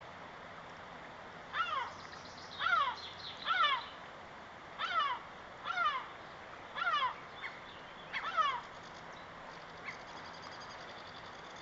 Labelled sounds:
Caspian Gull (Larus cachinnans)
- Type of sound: flight call
- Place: Yurinskiy rayon, Mari El Republic, Russian Federation
- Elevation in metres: 60
- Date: 2013-06-16 09:30